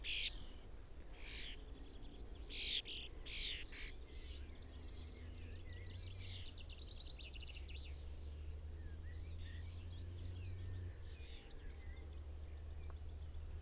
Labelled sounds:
Common Starling (Sturnus vulgaris)
- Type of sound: call
- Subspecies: vulgaris
- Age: adult, juvenile
- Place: Ryedale Disrict, (near Helperthorpe), North Yorkshire, England, United Kingdom
- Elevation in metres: 80
- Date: 2021-06-01 08:01